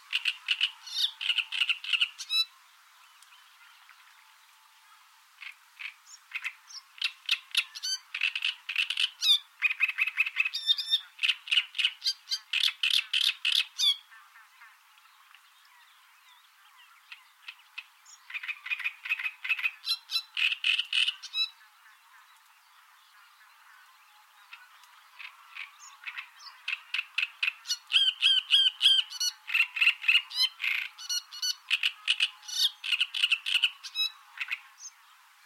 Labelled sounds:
Great Reed Warbler (Acrocephalus arundinaceus)
- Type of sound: song